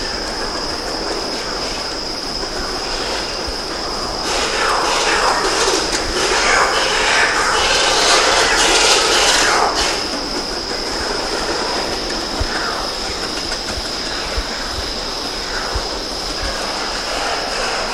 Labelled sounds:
Oilbird (Steatornis caripensis)
- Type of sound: Calls in the cave